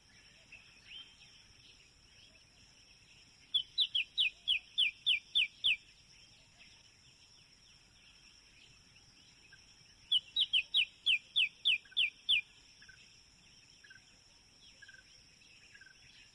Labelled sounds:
Splendid Sunbird (Cinnyris coccinigastrus)
- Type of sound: song